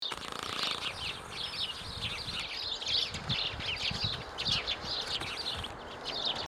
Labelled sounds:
Eurasian Tree Sparrow (Passer montanus)
- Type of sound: call, song
- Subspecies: montanus
- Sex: female, male
- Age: adult
- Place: Toky, Pidvolochys'kyi district, Ternopil's'ka oblast, Ukraine
- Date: 2021-02-25 13:38